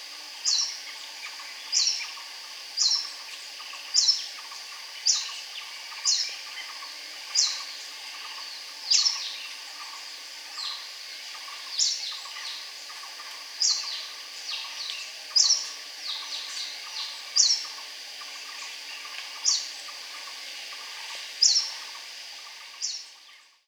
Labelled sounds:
Hume's Leaf Warbler (Phylloscopus humei)
- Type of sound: call